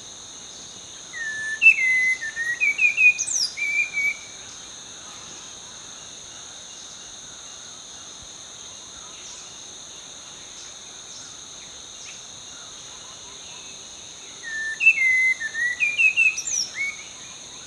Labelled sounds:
Spot-winged Thrush (Geokichla spiloptera)
- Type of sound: song